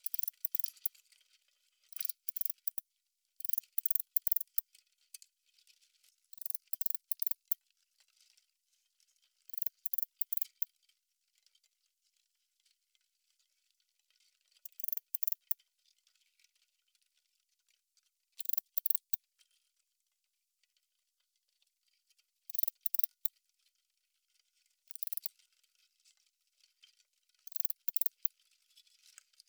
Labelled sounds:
Alpine Saw Bush-cricket (Barbitistes obtusus)
- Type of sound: rivalry song